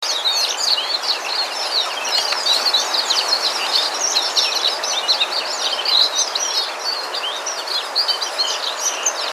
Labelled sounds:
Atlantic Canary (Serinus canaria)
- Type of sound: song
- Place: Horta, Faial, Azores, Portugal
- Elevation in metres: 10
- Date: 2014-10-01 15:30